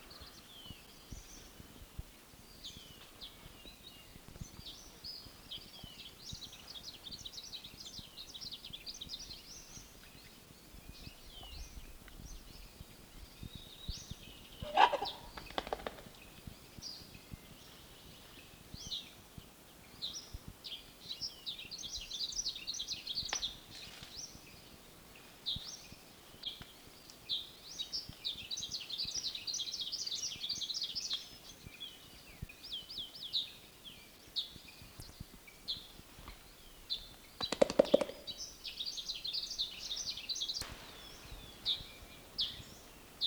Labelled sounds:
Rwenzori Double-collared Sunbird (Cinnyris stuhlmanni)